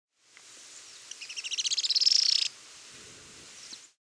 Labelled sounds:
Puna Canastero (Asthenes sclateri)
- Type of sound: song
- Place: El Infiernillo pass north of Tafi del Valle, Tucuman, Argentina
- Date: 2013-10-13 08:00